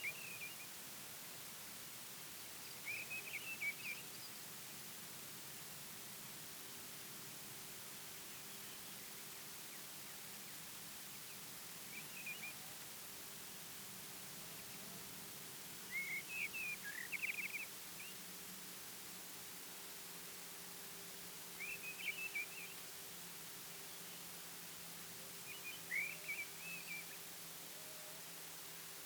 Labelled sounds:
Mistle Thrush (Turdus viscivorus)